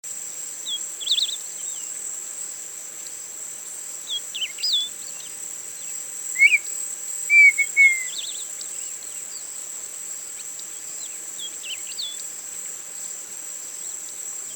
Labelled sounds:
Wedge-tailed Grass Finch (Emberizoides herbicola)
- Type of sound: song
- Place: BR-319 from Porto Velho to Humaitá at km c. 105, Brazil
- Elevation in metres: 70
- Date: 2003-03-25 18:05